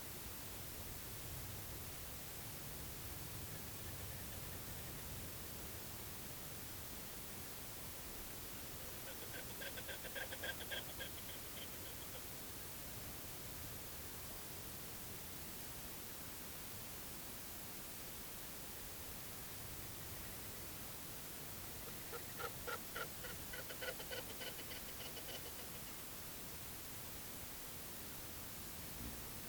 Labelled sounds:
Magellanic Snipe (Gallinago magellanica)